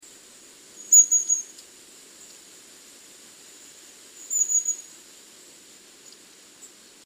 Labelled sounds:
Long-tailed Tit (Aegithalos caudatus)
- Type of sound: call
- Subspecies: caudatus
- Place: Kråks skjutfält, Karlsborg, Västergötland, Sweden
- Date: 2006-11-05